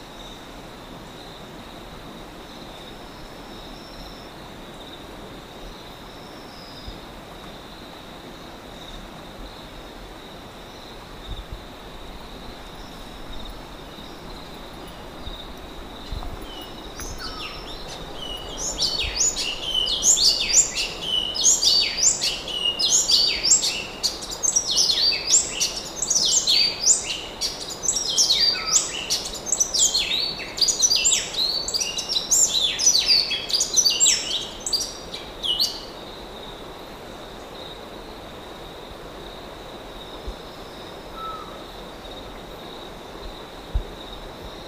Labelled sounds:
Giant Sunbird (Dreptes thomensis)
- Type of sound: song